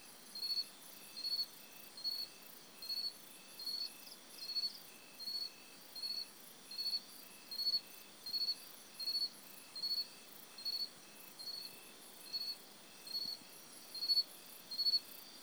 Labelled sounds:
Xenogryllus transversus
- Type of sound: calling song